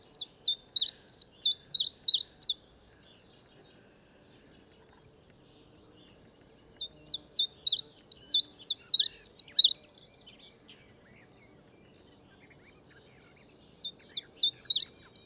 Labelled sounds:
Common Chiffchaff (Phylloscopus collybita)
- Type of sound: song
- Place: Great Britain (near Goldcliff), Newport, Wales, United Kingdom
- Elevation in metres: 10
- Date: 2023-04-23 09:30